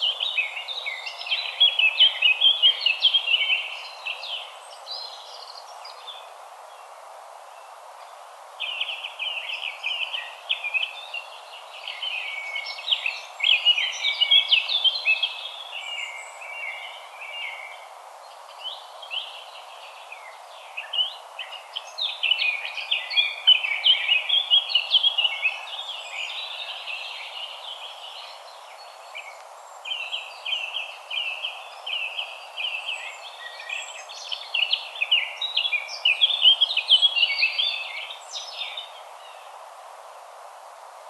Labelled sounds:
Eurasian Blackcap (Sylvia atricapilla)
- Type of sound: song